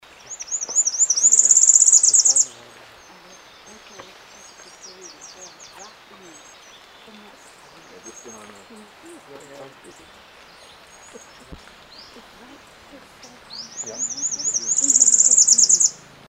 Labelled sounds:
Tropical Parula (Setophaga pitiayumi)
- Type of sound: song
- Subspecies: inornata
- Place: Estación Biológica Las Cruces, San Vito de Coto Brus, Puntarenas, Costa Rica
- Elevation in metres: 1200
- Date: 2012-07-05